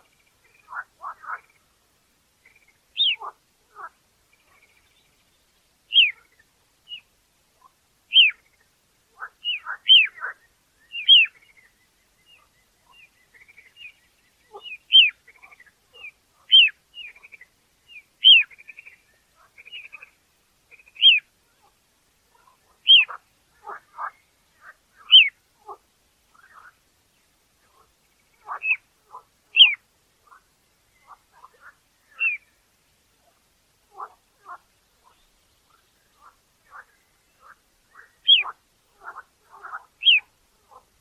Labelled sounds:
Little Ringed Plover (Charadrius dubius)